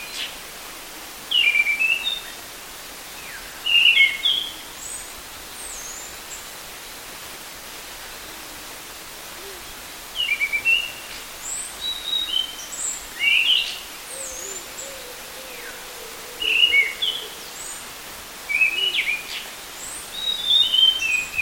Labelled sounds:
Orange-sided Thrush (Geokichla peronii)
- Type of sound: song